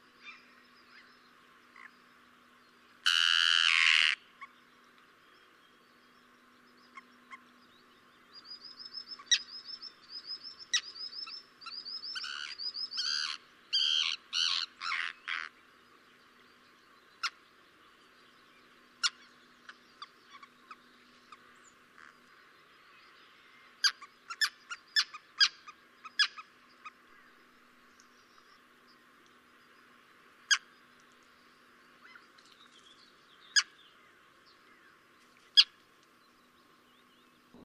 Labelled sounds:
Common Tern (Sterna hirundo)
- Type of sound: call